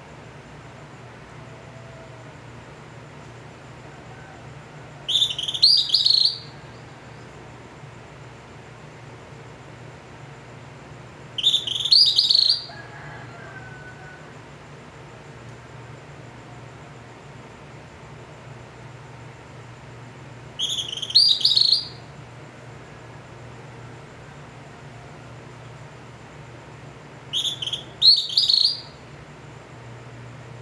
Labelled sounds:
Tropical Kingbird (Tyrannus melancholicus)
- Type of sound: song